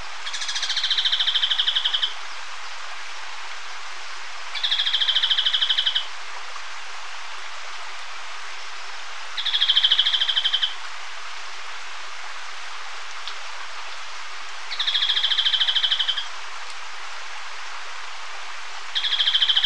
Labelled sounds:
Chusquea Tapaculo (Scytalopus parkeri)
- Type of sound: song